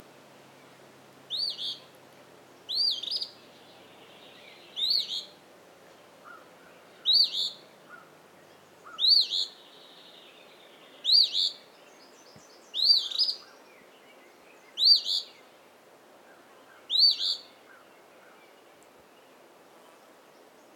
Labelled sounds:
Eastern Phoebe (Sayornis phoebe)
- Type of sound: Song
- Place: Manomet Bird Observatory, Manomet, Plymouth County, Massachusetts, United States
- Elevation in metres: 20
- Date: 2010-05-10